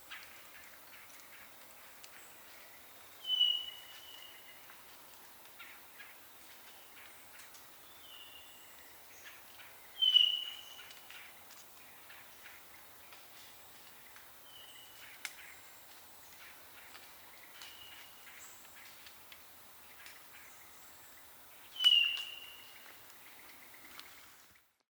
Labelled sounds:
Hermit Thrush (Catharus guttatus)
- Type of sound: call